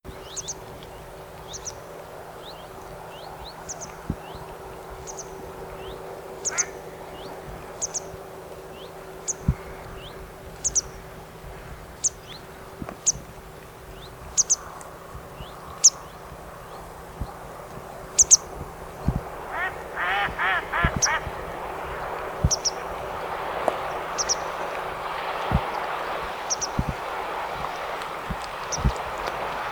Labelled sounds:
Grey Wagtail (Motacilla cinerea)
- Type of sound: flight call
- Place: Gedser, Kroghage, Denmark
- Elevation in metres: 2
- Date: 2010-09-25 18:30
- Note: Mallard calling at 0:19. Noise from harbour (ferry engines), waves and a single small fishing boat